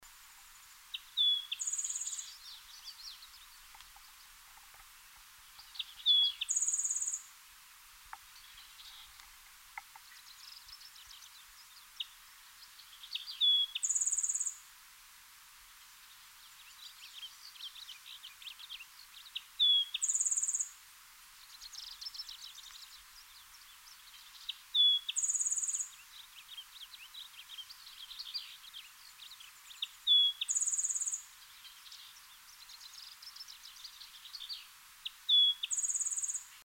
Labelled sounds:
Rufous-winged Sparrow (Peucaea carpalis)
- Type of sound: song
- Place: Lake Patagonia, Santa Cruz County, Arizona, United States
- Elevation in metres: 1200
- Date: 2016-08-20 06:30